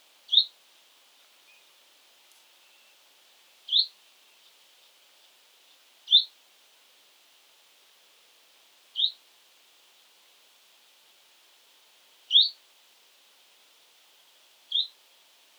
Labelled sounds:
Pallas's Leaf Warbler (Phylloscopus proregulus)
- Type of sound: call